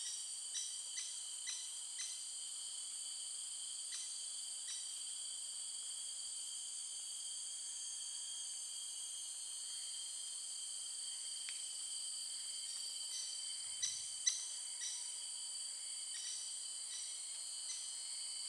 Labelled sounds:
Maroon Woodpecker (Blythipicus rubiginosus)
- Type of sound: call
- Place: Lenggor, Mersing District (near Kahang), Johor, Malaysia
- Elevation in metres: 60
- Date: 2023-04-30 11:03